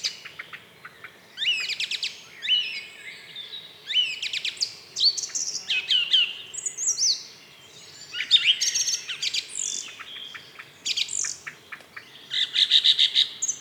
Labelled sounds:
Song Thrush (Turdus philomelos)
- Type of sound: song